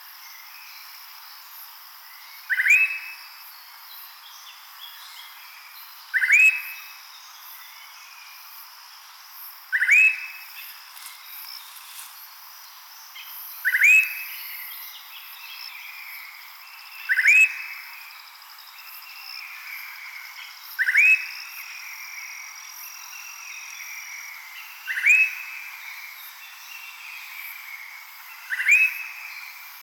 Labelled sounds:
Fülleborn's Boubou (Laniarius fuelleborni)
- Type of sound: song